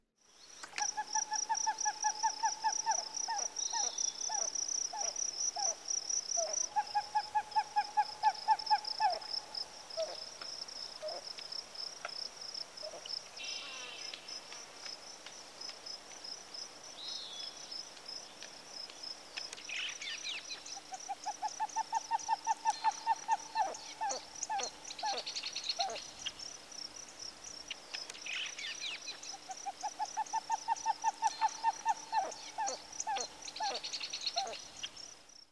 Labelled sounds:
Pied-billed Grebe (Podilymbus podiceps)
- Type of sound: call
- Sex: male
- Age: adult
- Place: Okanagan-Similkameen D (near Cawston), Okanagan-Similkameen, British Columbia, Canada
- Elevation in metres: 480
- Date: 1985-04-05 10:00